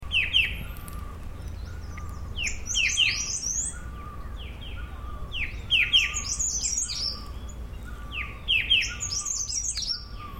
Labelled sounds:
Himalayan Shrike-babbler (Pteruthius ripleyi)
- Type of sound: call, song
- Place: Shimla, Himachal Pradesh, India
- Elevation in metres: 2500
- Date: 2015-05-01 08:00